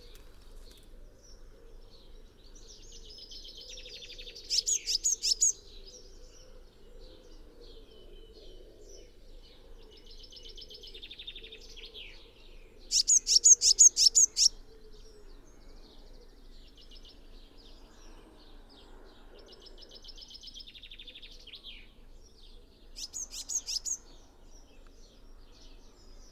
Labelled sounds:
Eurasian Blue Tit (Cyanistes caeruleus)
- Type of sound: call